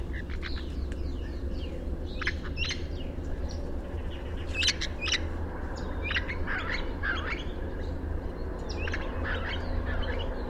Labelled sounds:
Red-lored Amazon (Amazona autumnalis)
- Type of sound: flight call
- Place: Rancho Isla, Papantla, Veracruz, Mexico
- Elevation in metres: 180
- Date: 2017-01-22 07:30